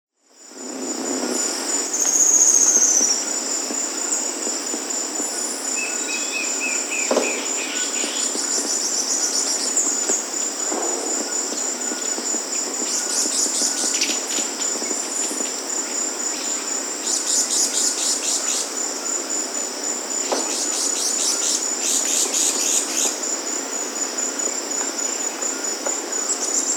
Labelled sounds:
Rufous-backed Stipplethroat (Epinecrophylla haematonota)
- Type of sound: song, aggressive countersinging
- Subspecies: haematonota
- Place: Rio Yuracyacu E of Santa Cruz, Loreto, Peru
- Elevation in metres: 170
- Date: 2016-06-08 09:30